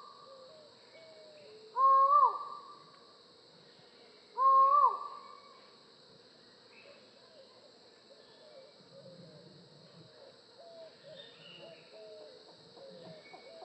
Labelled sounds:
Collared Forest Falcon (Micrastur semitorquatus)
- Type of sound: call